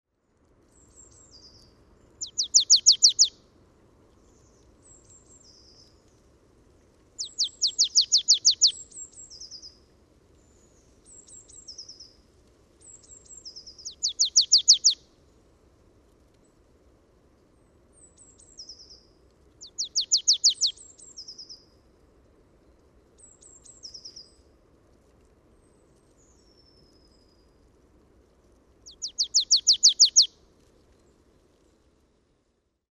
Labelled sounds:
Marsh Tit (Poecile palustris)
- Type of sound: song
- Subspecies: palustris
- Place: Ängelholm Municipality, Skåne län, Sweden
- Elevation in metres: 70
- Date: 2019-02-25 12:00